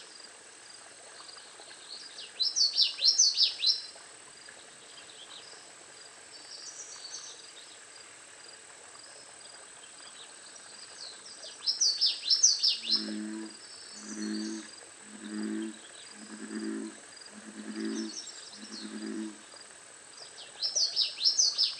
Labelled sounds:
Common Yellowthroat (Geothlypis trichas)
- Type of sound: song